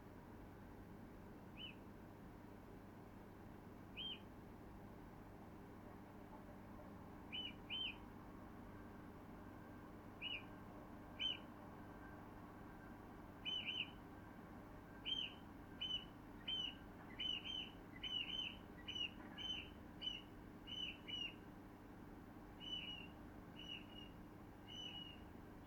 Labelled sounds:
Eurasian Oystercatcher (Haematopus ostralegus)
- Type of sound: nocturnal flight call
- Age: adult
- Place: Jarrow, County Durham, Great Britain, United Kingdom
- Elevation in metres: 30
- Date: 2020-06-02 01:09